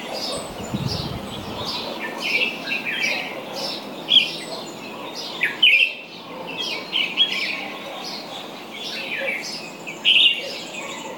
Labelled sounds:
House Sparrow (Passer domesticus)